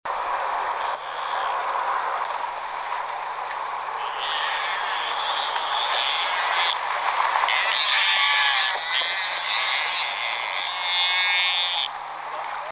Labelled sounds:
Salvin's Albatross (Thalassarche salvini)
- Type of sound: big flock feeding alongside boat
- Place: Bounty Island, offshore, New Zealand
- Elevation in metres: 0
- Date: 2000-12-03 11:00